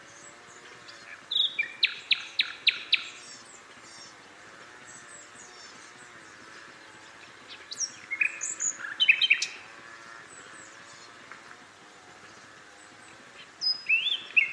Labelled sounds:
Common Nightingale (Luscinia megarhynchos)
- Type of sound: song